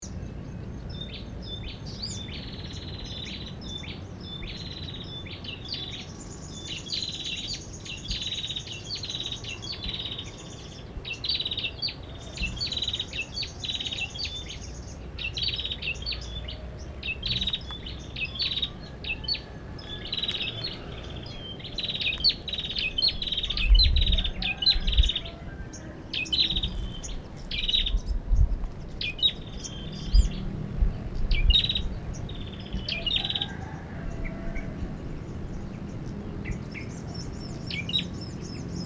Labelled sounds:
Olive-backed Tailorbird (Orthotomus sepium)
- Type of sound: call
- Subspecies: sepium
- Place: Nusa Dua lagoon, Nusa Dua, Badung, Bali, Indonesia
- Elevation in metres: 10
- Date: 2013-10-19 16:00
- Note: a bird calling in a mangrove area near a pond, another one answers from far